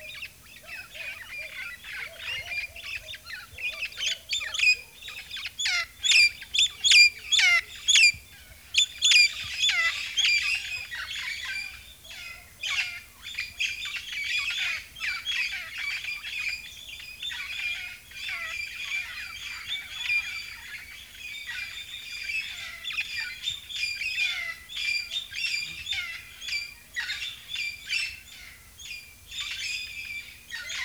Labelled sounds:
Red-lored Amazon (Amazona autumnalis)
- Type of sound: call